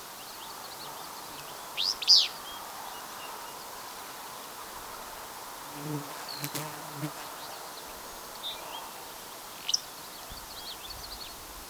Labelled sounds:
Willow Flycatcher (Empidonax traillii)